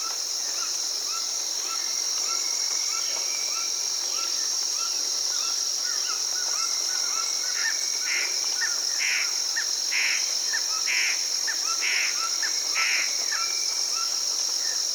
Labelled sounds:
Grey Antbird (Cercomacra cinerascens)
- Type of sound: song